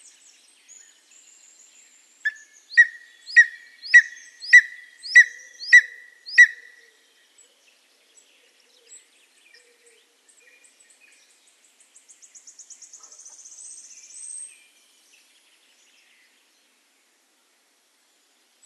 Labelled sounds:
Greater Spotted Eagle (Clanga clanga)
- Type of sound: call